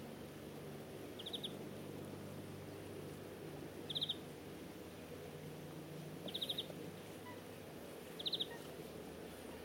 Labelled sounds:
European Greenfinch (Chloris chloris)
- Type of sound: flight call
- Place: Saint-Rambert-d'Albon, Drôme, Auvergne-Rhône-Alpes, France
- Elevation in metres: 160
- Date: 2020-03-29 10:00